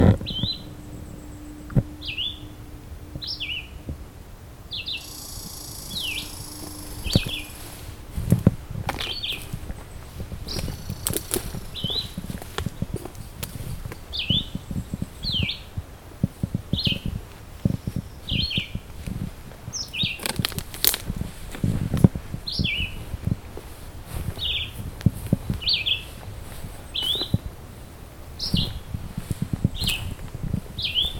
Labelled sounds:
Red-eyed Vireo (Vireo olivaceus)
- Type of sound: song
- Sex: male
- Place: Seal Island, Yarmouth County, Nova Scotia, Canada
- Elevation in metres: 10
- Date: 2016-06-05 11:20
- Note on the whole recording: Recorded on Seal Island. Zoom H2n